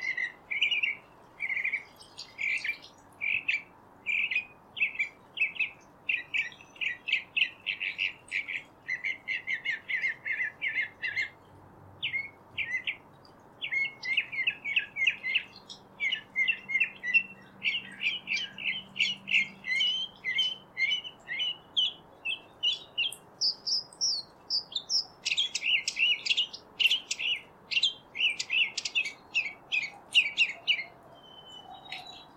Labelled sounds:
Northern Mockingbird (Mimus polyglottos)
- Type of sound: song